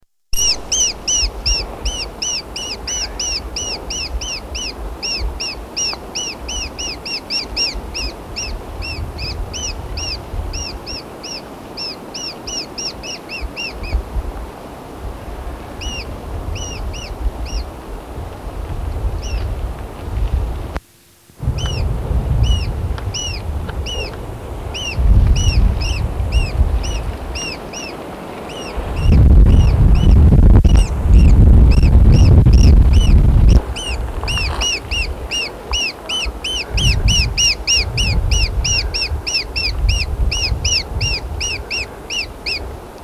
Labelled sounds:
Rusty-fronted Canastero (Asthenes ottonis)
- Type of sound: call
- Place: Mantanay, Cusco, Peru
- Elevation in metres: 3875
- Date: 2003-07-13 11:20